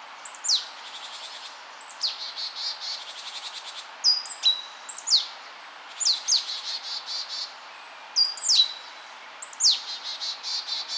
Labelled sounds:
Great Tit (Parus major)
- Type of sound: call